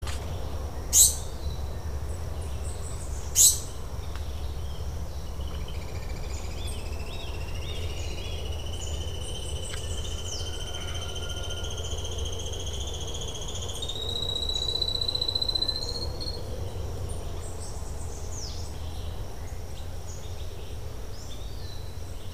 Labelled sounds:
Black-cheeked Gnateater (Conopophaga melanops)
- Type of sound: song
- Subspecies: melanops
- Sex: male
- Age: adult
- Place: Blumenau, Blumenau, Santa Catarina, Brazil
- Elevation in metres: 220
- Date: 2022-12-04 08:00